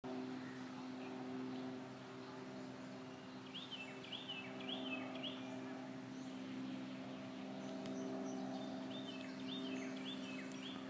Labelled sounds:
Carolina Wren (Thryothorus ludovicianus)
- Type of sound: song
- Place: Tommy Thompson Park, Toronto, Canada
- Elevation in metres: 80
- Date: 2017-07-16 12:00
- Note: Repeating bird song heard on Tommy Thompson park. Any ideas? Thanks